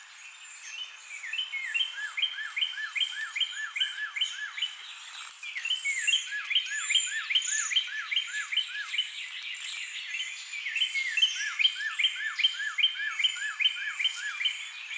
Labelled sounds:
Northern Cardinal (Cardinalis cardinalis)
- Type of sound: song
- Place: Hendrix Habitat - Fairview, Williamson County, Tennessee, United States
- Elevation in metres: 260
- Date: 2020-03-25 03:30
- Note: Recorded using iPhone 11 Pro Max with Zoom iQ7 mic and Song Sleuth app